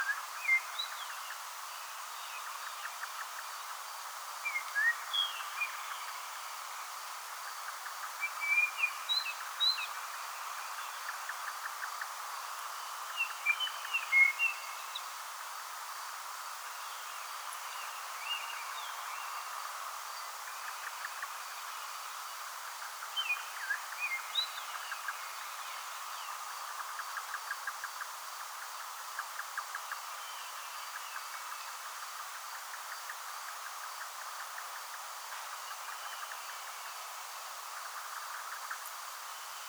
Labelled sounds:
Grey Nightjar (Caprimulgus jotaka)
- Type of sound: song